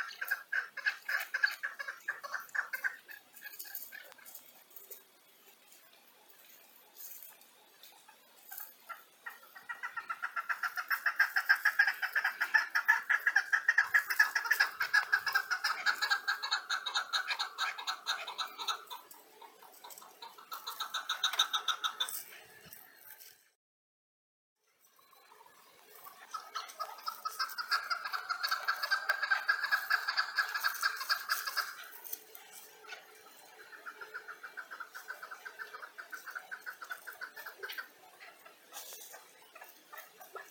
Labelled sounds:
Chukar Partridge (Alectoris chukar)